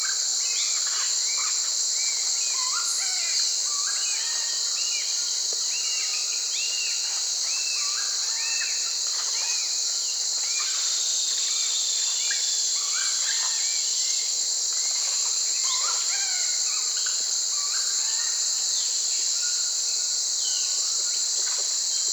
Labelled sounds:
Scaly-breasted Woodpecker (Celeus grammicus)
- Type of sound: call
- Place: Reserva Natural Palmarí, Rio Javarí, AM, Brazil
- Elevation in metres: 80
- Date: 2019-01-18 09:00